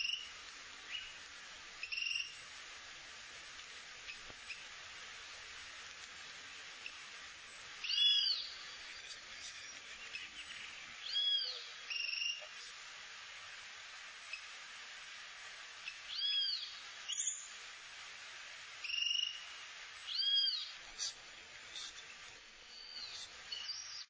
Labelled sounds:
Eared Pygmy Tyrant (Myiornis auricularis)